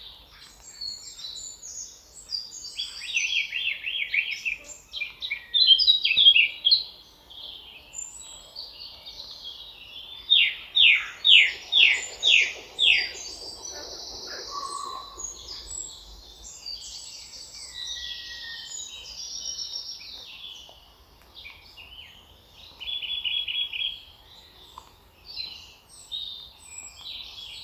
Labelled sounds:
Song Thrush (Turdus philomelos)
- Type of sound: song